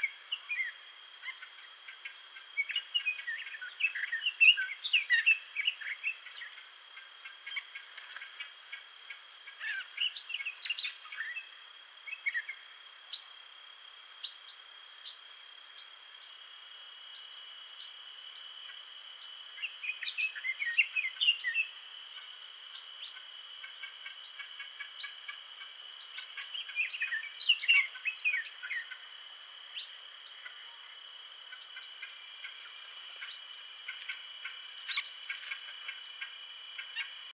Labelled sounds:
Scott's Oriole (Icterus parisorum)
- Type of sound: subsong